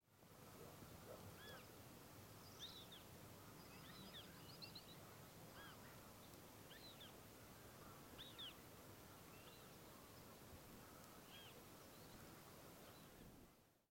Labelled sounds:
Western Marsh Harrier (Circus aeruginosus)
- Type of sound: call, flight call
- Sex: female, male
- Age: adult
- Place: Samora Correia, Benavente, Santarém, Portugal
- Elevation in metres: 0
- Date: 2021-12-19 07:30